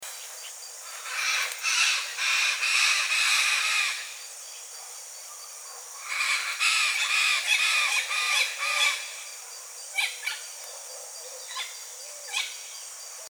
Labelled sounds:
Chestnut-fronted Macaw (Ara severus)
- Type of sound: song
- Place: Finca San Jorge, Morelia/Caquetá, Colombia
- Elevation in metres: 240
- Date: 2020-04-18 15:30